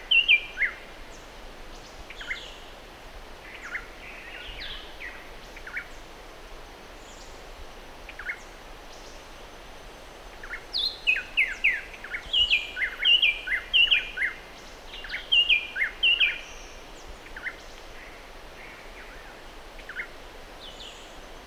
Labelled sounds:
Long-billed Wren (Cantorchilus longirostris)